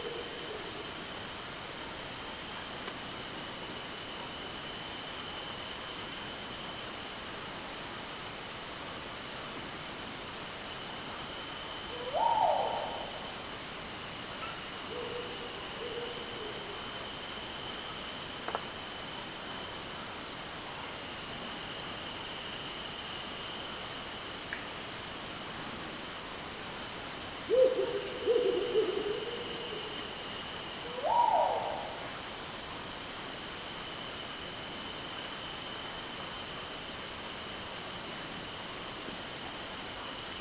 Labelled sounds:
African Wood Owl (Strix woodfordii)
- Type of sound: call